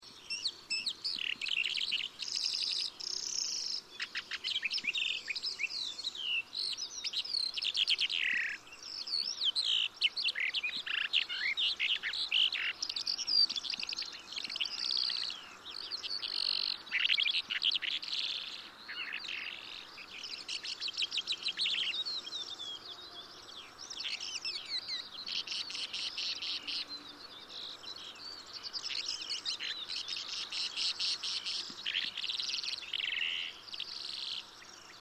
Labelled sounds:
Calandra Lark (Melanocorypha calandra)
- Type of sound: flight song, song
- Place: El Bages (near Els Prats de Rei), Barcelona, Catalunya, Spain
- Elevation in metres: 650
- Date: 2015-06-16 09:45
- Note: Song in flight over a cereal crop